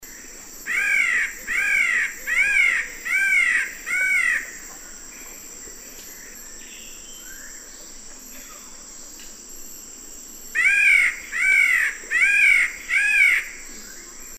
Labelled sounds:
King Bird-of-paradise (Cicinnurus regius)
- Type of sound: call
- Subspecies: coccineifrons
- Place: Nimbokrang, Papua, New Guinea, Indonesia
- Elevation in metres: 150
- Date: 2009-07-08 08:40